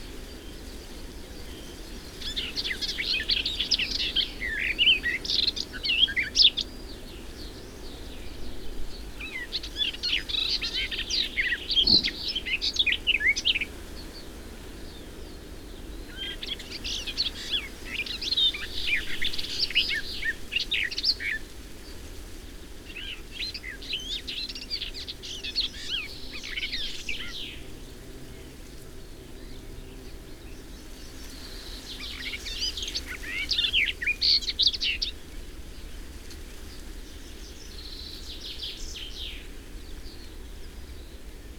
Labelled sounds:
Garden Warbler (Sylvia borin)
- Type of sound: song